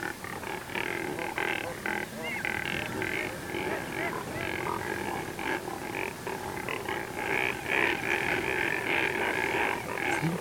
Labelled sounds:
Neotropic Cormorant (Nannopterum brasilianum)
- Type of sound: call